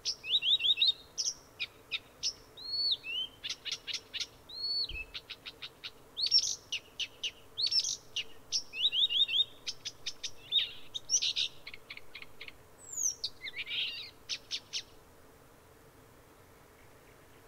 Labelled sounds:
Blyth's Reed Warbler (Acrocephalus dumetorum)